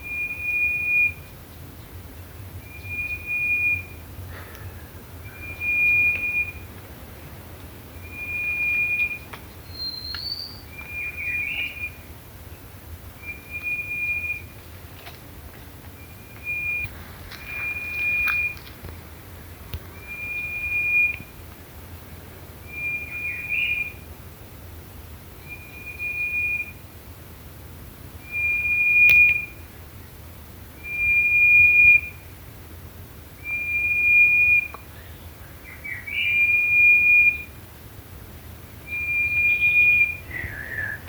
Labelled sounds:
Winifred's Warbler (Scepomycter winifredae)
- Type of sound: song